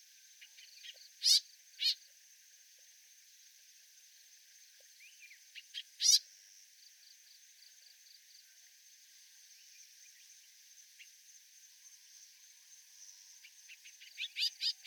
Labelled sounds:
Ashy Woodswallow (Artamus fuscus)
- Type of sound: call